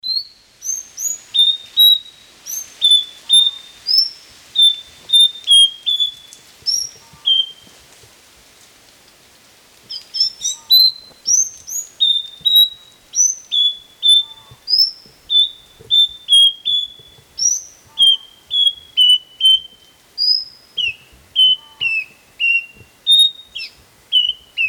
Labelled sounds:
Northern Nightingale-Wren (Microcerculus philomela)
- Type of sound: song
- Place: Selva Negra, Nicaragua
- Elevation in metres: 1500
- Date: 2011-03-29 11:15